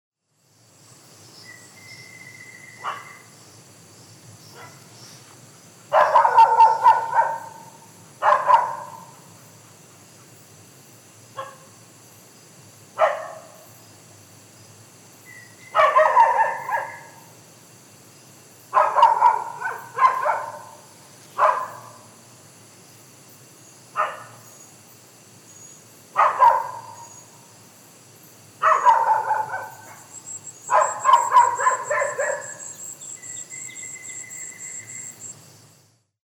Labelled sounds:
Mayan Antthrush (Formicarius moniliger)
- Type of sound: song
- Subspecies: moniliger
- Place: Biotopo Cerro Cahui, Guatemala
- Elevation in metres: 260
- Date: 2008-09-23
- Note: Special thanks to the dog